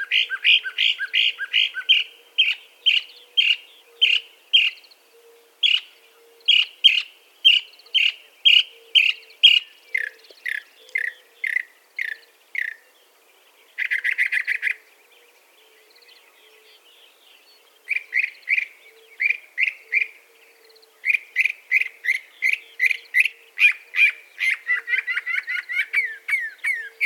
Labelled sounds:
Northern Mockingbird (Mimus polyglottos)
- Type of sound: song